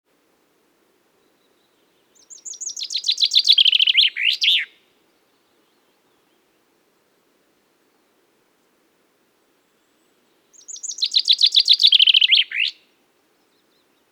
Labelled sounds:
Common Chaffinch (Fringilla coelebs)
- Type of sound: song
- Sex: male
- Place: Tivedens National Park, Västergötland, Sweden
- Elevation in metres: 170
- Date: 2014-05-02 08:47